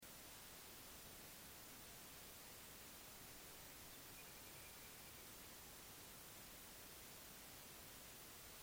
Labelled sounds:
Little Grebe (Tachybaptus ruficollis)
- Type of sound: nocturnal flight call
- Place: Sgeith Chùrr, Highland, Scotland, United Kingdom
- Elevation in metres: 220
- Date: 2020-04-19 23:33